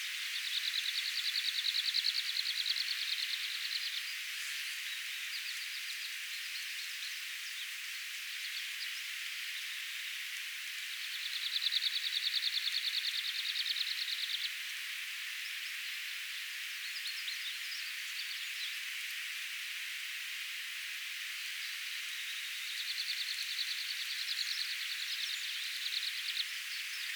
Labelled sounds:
Arctic Warbler (Phylloscopus borealis)
- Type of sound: song
- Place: Baikal Ringing Station, Tankhoy, Irkutsk, Russian Federation
- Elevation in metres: 440
- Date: 2018-06-06 08:21